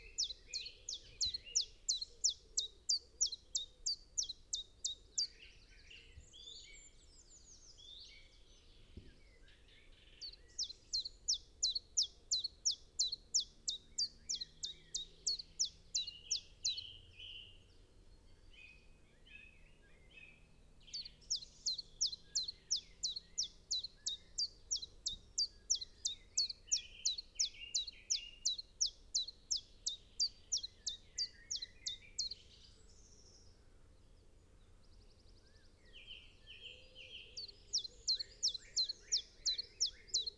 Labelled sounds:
Common Chiffchaff (Phylloscopus collybita)
- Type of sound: song
- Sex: male
- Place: Ryedale District (near Helperthorpe), North Yorkshire, England, United Kingdom
- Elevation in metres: 80
- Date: 2014-04-19 07:49